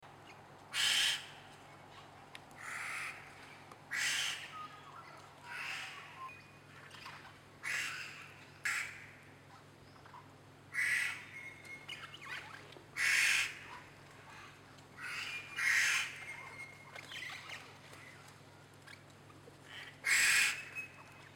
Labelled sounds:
Satin Bowerbird (Ptilonorhynchus violaceus)
- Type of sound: call
- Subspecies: violaceus
- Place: Narbethong, Victoria, Australia
- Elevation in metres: 360
- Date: 2012-04-09 08:00